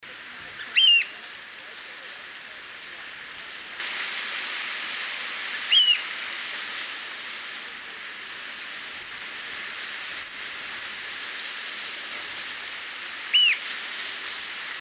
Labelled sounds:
African Oystercatcher (Haematopus moquini)
- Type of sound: call
- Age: adult
- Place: Stony Point, Betty's Bay, Western Cape, South Africa
- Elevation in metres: 0
- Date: 2019-10-19 14:28
- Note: Two on the beach